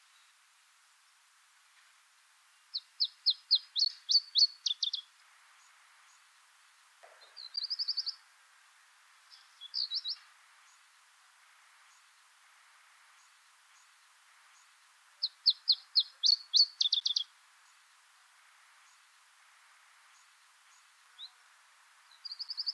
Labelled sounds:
Iberian Chiffchaff (Phylloscopus ibericus)
- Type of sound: song
- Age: adult
- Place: Kraków, Kraków, Małopolskie, Poland
- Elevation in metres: 200
- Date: 2023-04-18 13:30